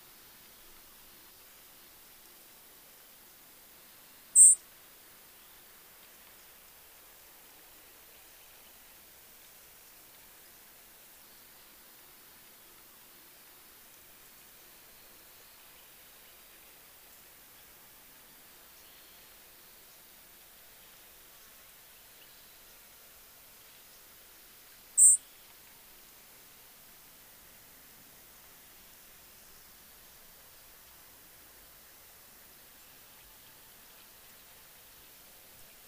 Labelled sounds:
Lincoln's Sparrow (Melospiza lincolnii)
- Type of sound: call